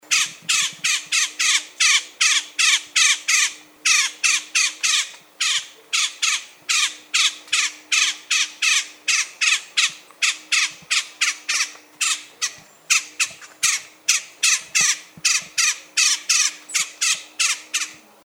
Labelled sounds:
Rufous Wren (Cinnycerthia unirufa)
- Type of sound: call
- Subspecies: unirufa
- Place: Bioandina Reserve, Colombia
- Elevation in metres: 2900
- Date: 2014-03-17